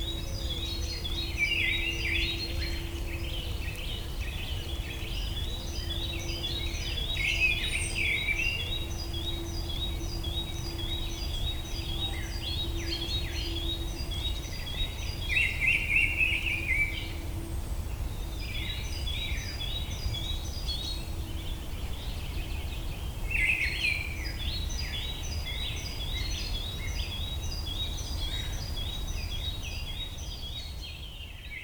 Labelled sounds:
Mistle Thrush (Turdus viscivorus)
- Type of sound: song